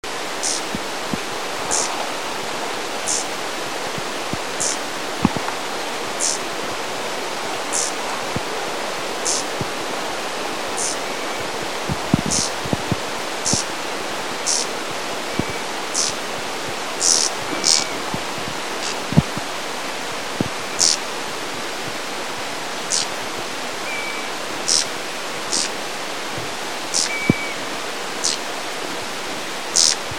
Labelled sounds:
Amethyst-throated Sunangel (Heliangelus amethysticollis)
- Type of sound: song?
- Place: Bosque Huaylaspampa, Cordillera Carpish, Huanuco, Peru
- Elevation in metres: 2750